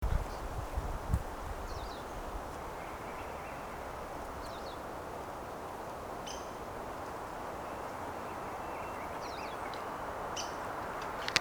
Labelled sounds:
Hairy Woodpecker (Leuconotopicus villosus)
- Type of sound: call
- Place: Montaña de Izopo, Sector Las Moras, Honduras
- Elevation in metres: 1400
- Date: 2016-12-17 09:00